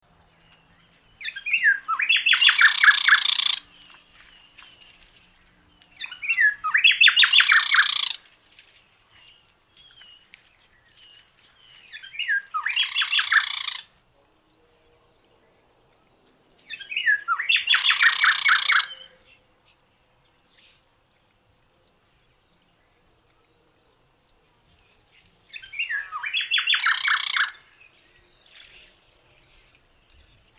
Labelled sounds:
Abyssinian Catbird (Sylvia galinieri)
- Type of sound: song
- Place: Dinsho Park Headquarters, Ethiopia
- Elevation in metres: 3200
- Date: 2014-12-31 15:00